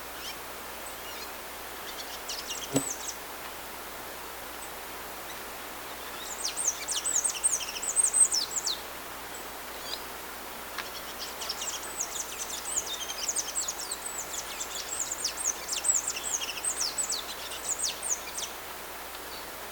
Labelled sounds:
Palm Tanager (Thraupis palmarum)
- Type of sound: song